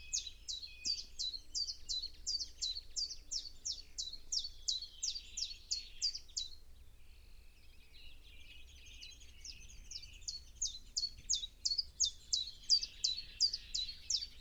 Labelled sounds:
Common Chiffchaff (Phylloscopus collybita)
- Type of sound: song